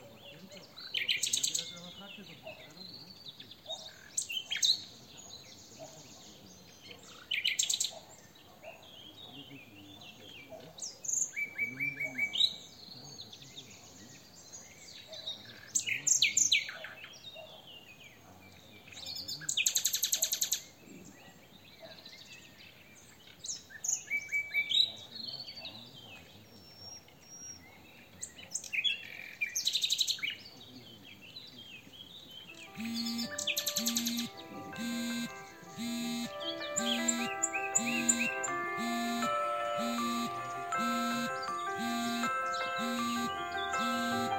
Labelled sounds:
Common Nightingale (Luscinia megarhynchos)
- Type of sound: song